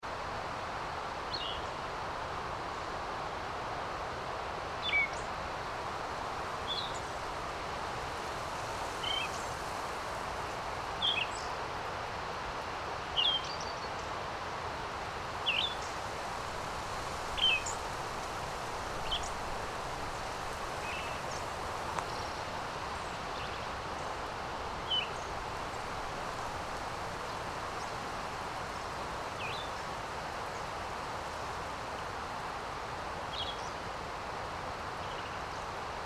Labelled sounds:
Siberian Thrush (Geokichla sibirica)
- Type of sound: song
- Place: Kabansky District, Buryatiya Republits, Russian Federation
- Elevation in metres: 900
- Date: 2020-05-07 08:30